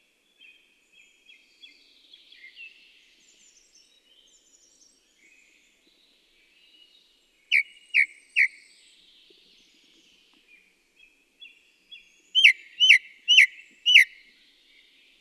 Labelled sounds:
Ring Ouzel (Turdus torquatus)
- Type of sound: song